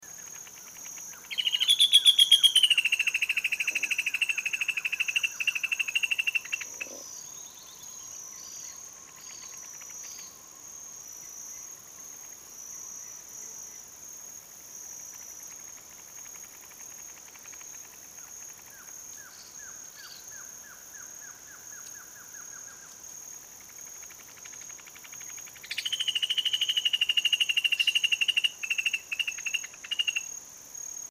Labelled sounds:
Russet-crowned Crake (Rufirallus viridis)
- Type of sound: song
- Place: Mata da Ozara, São Sebastião do Tocantins, Tocantins, Brazil
- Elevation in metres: 110
- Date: 2014-06-19 08:00